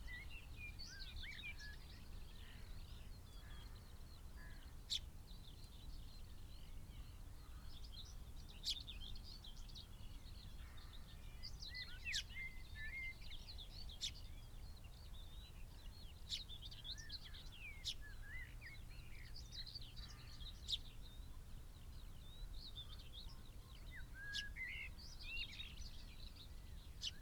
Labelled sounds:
Common Whitethroat (Curruca communis)
- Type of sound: song